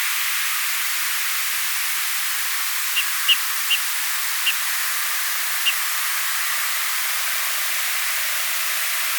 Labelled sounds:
Water Rail (Rallus aquaticus)
- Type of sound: nocturnal flight call
- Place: Great Britain (near Ipswich), Suffolk, England, United Kingdom
- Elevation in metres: 30
- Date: 2021-02-27 23:00
- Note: Nocturnal call